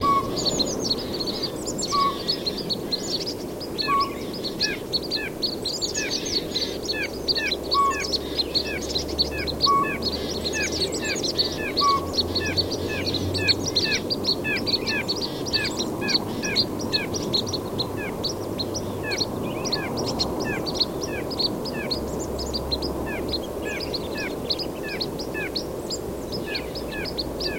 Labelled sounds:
Northern Pygmy Owl (Glaucidium californicum)
- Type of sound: call
- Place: Mile 55.44, Angeles Crest Highway, San Gabriel Mountains, Los Angeles County, California, United States
- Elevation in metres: 2000
- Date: 2016-10-22 13:21